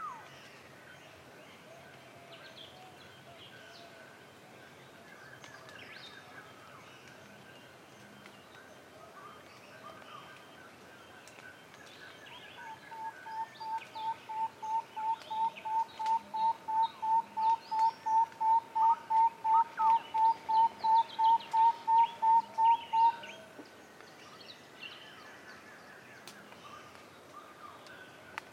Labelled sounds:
Spotted Bamboowren (Psilorhamphus guttatus)
- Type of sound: song